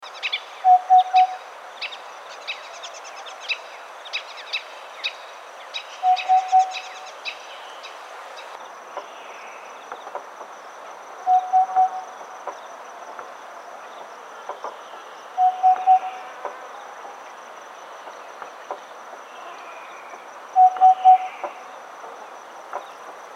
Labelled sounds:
Tropical Boubou (Laniarius major)
- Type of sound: song
- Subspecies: ambiguus
- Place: Arusha National Park, Small Momela Lake, Arumeru, Arusha Region, Tanzania
- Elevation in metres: 1400
- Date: 2017-11-09 15:33